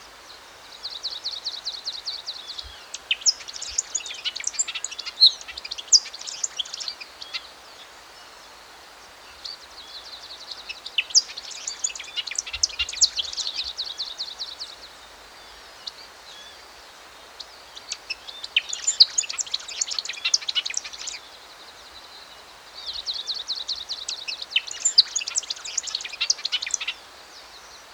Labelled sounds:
Golden-rumped Euphonia (Chlorophonia cyanocephala)
- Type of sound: song